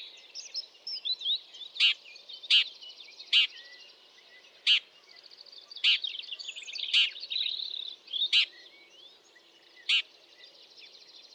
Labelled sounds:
Red-backed Shrike (Lanius collurio)